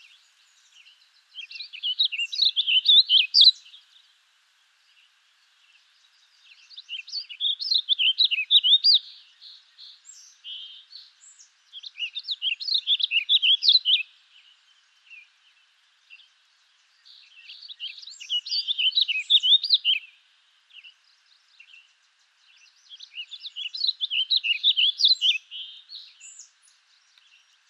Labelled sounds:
Warbling Vireo (Vireo gilvus)
- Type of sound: song